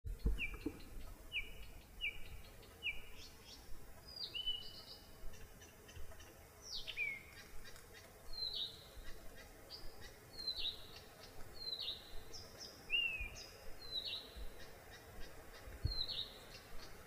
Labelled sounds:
Blyth's Reed Warbler (Acrocephalus dumetorum)
- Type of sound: song
- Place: Orust Municipality, Västra Götaland County, Sweden
- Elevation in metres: 30
- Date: 2014-06-06 00:30
- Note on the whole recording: A lightly drizzle was falling during the recording